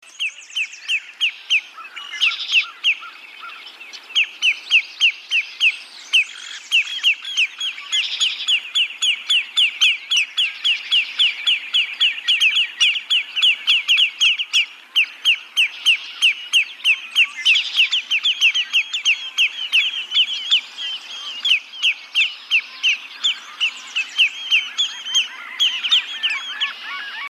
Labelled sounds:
Lesser Yellowlegs (Tringa flavipes)
- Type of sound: alarm call
- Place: Prime Hook, DE, United States
- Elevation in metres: 0
- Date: 2011-04-30